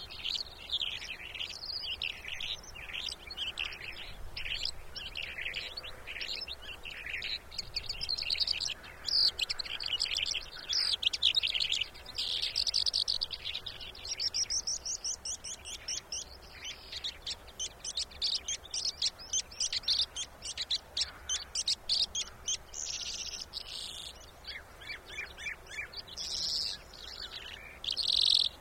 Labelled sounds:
Calandra Lark (Melanocorypha calandra)
- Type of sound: song